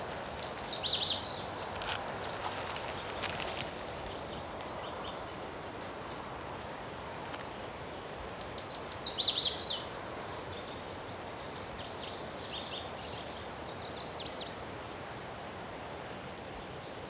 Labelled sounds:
Lazuli Bunting (Passerina amoena)